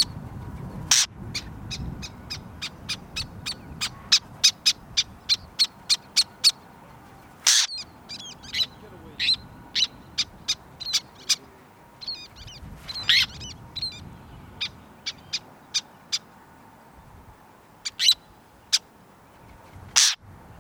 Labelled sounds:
Least Tern (Sternula antillarum)